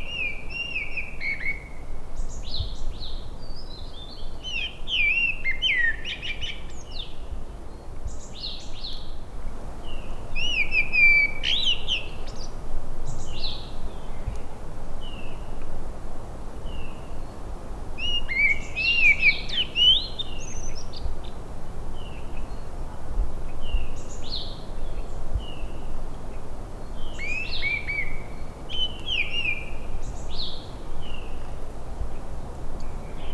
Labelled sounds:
Grey-winged Blackbird (Turdus boulboul)
- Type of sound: song